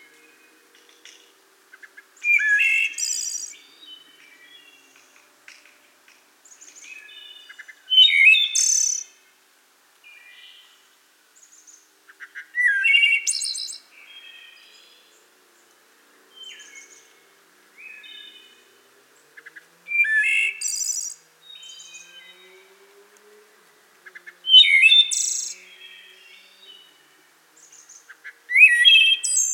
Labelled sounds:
Wood Thrush (Hylocichla mustelina)
- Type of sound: song